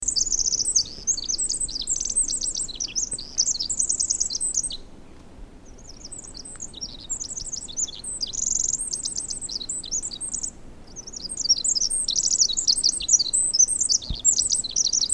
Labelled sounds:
Pacific Wren (Troglodytes pacificus)
- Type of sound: song
- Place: Olympia, Thurston County, Washington, United States
- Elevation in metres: 50
- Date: 2014-10-08 14:30